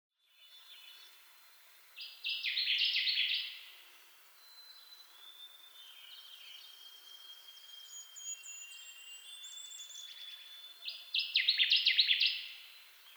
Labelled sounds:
Connecticut Warbler (Oporornis agilis)
- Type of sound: song
- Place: Sax-Zim Bog, St. Louis Co., Minnesota, United States
- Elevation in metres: 400
- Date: 2011-05-28 08:00
- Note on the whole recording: spruce bog